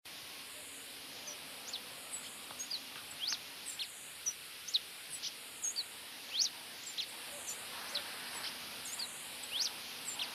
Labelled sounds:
Grey-throated Warbling Finch (Microspingus cabanisi)
- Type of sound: song
- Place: Cimento Rio Branco, Rio Branco do Sul, Paraná, Brazil
- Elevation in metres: 1020
- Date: 1995-02-21 7:30
- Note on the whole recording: DCB 065-19